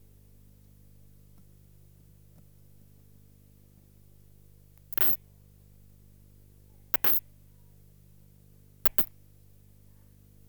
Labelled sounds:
Cyprian Plump Bush-cricket (Isophya mavromoustakisi)
- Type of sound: calling song
- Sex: male
- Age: adult
- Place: Lemesos, Chandria (33° 0' E, 34° 57' N), coll. K.-G. Heller, location: loc_HEL01001, Cyprus
- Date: 2001-05-15
- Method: studio recording
- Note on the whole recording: original filename: ISMV0114.wav, intervals of one to several minutes between songs; Tier adult 10.05.2001